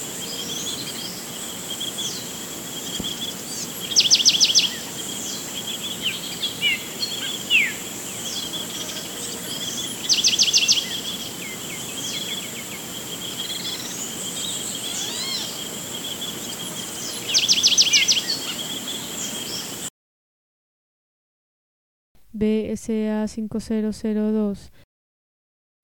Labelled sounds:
House Wren (Troglodytes aedon)